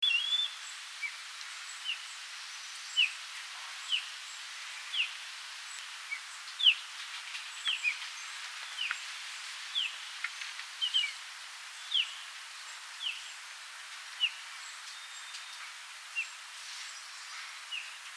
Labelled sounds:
Western Osprey (Pandion haliaetus)
- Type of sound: call
- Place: 2310 North Wygant Street, North Portland, Multnomah County, Oregon, United States
- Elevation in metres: 60
- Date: 2019-04-28 11:31